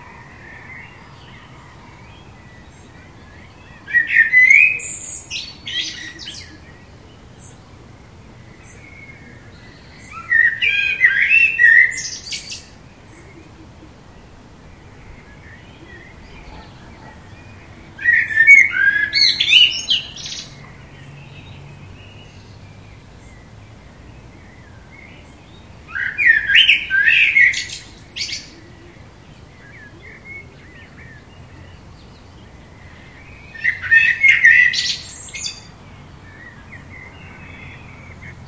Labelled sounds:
Common Blackbird (Turdus merula)
- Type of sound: song